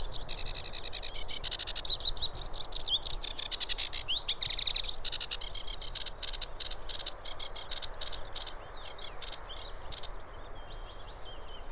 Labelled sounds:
Sedge Warbler (Acrocephalus schoenobaenus)